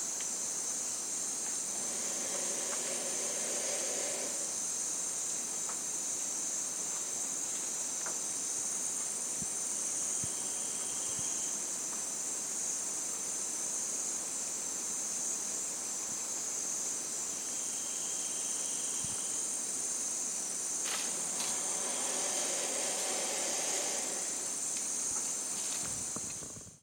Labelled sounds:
Greater Yellow-headed Vulture (Cathartes melambrotus)
- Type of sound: call